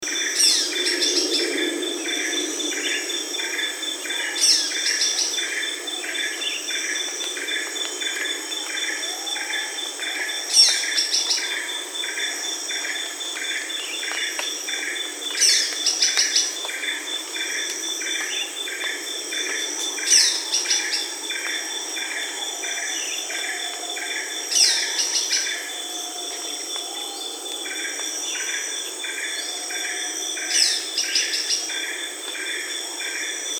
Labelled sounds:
Buff-rumped Woodpecker (Meiglyptes tristis)
- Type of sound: call, song
- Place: Johor, Panti Forest Reserve, Bunker Trail, c.1km, Malaysia
- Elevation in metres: 30
- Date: 2012-12-03 08:50
- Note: At least two birds present. White-handed Gibbons in the distance